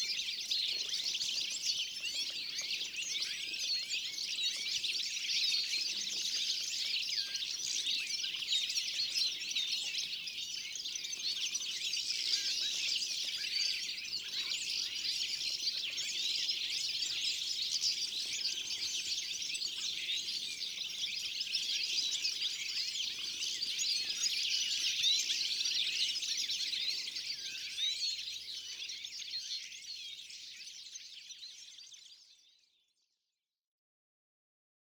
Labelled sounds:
European Goldfinch (Carduelis carduelis)
- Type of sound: song